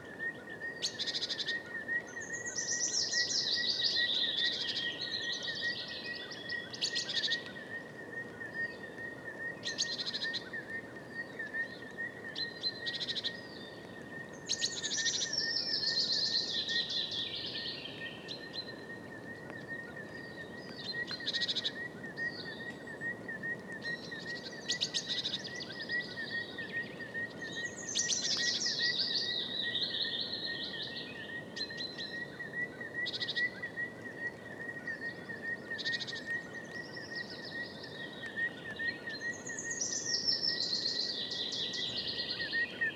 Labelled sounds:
Common Greenshank (Tringa nebularia)
- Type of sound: song